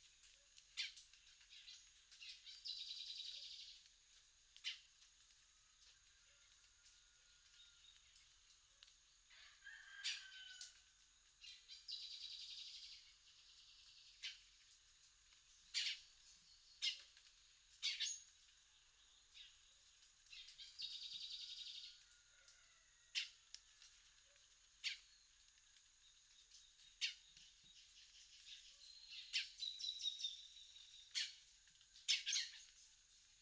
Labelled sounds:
White-throated Towhee (Melozone albicollis)
- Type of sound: song